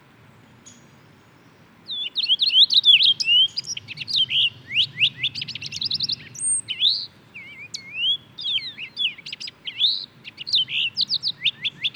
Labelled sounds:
Purple Finch (Haemorhous purpureus)
- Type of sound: song